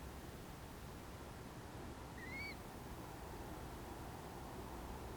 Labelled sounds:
Little Grebe (Tachybaptus ruficollis)
- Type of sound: flight call
- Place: Presly, Cher, Centre-Val de Loire, France
- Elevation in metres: 200
- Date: 2021-04-09 05:00
- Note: Hello, Burhinus oedicnemus ?